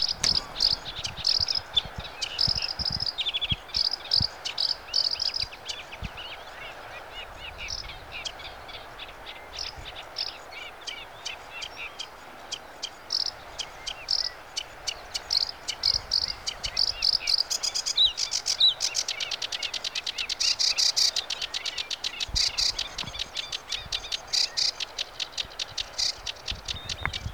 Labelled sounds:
Sedge Warbler (Acrocephalus schoenobaenus)
- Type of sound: song
- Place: Gedser, Kroghage, Denmark
- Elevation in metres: 2
- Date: 2010-06-05 05:33